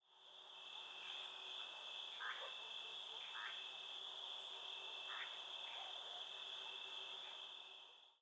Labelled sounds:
European Nightjar (Caprimulgus europaeus)
- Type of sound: nocturnal flight call
- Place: Sakhalvasho, Adjara, Georgia
- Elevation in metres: 340
- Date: 2021-09-09 02:00